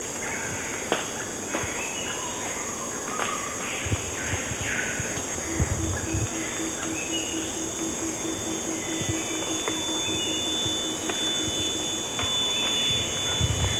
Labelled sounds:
Black-girdled Barbet (Capito dayi)
- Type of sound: song
- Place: Rio Cristalino Jungle Lodge, Mato Grosso, Brazil
- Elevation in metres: 200
- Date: 2005-07-21 10:00
- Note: ID certainty 100%. (Archiv. tape 372 side A track 37 seq. C)